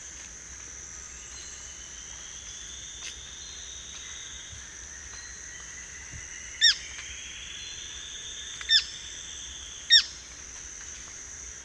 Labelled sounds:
White-flanked Antwren (Myrmotherula axillaris)
- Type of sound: call